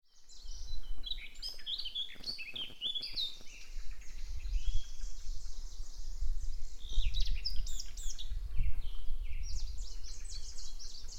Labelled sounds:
Common Redstart (Phoenicurus phoenicurus)
- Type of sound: song
- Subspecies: samamisicus
- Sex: male
- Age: adult
- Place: Dilijan, Tavush Province, Armenia
- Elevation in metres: 2100
- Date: 2023-05-12 10:30